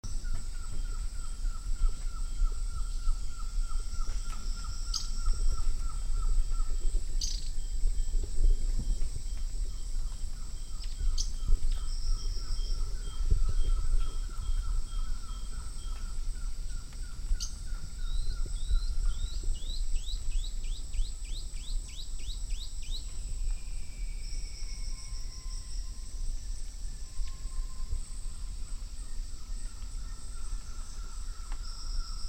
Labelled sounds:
Plain-throated Antwren (Isleria hauxwelli)
- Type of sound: song
- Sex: male
- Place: Careiro, Amazonas, Brazil
- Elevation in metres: 40
- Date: 2010-11-24 14:00